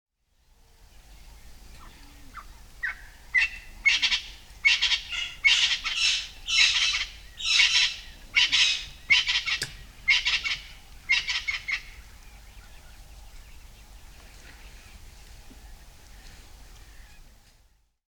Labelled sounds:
Natal Spurfowl (Pternistis natalensis)
- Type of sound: call
- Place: Northern Tuli Game Reserve, Botswana
- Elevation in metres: 550
- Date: 2023-09-10 05:30